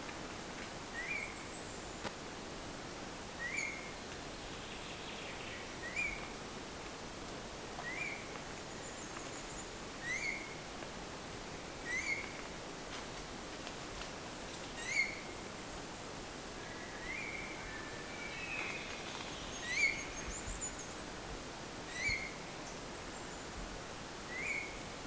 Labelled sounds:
Azores Bullfinch (Pyrrhula murina)
- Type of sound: call